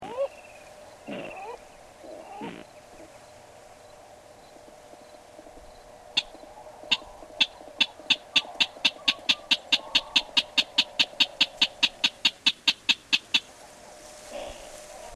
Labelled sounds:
Lewin's Rail (Lewinia pectoralis)
- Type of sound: song
- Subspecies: pectoralis
- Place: Samsonvale Cemetery, Queensland, Australia
- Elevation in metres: 50
- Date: 2008-09-16 17:00